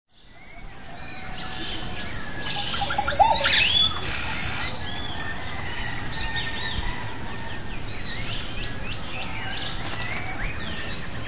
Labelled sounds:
Montezuma Oropendola (Psarocolius montezuma)
- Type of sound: song
- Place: La Cañada, Monte Tabor, Managua, Nicaragua
- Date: 2003-06-08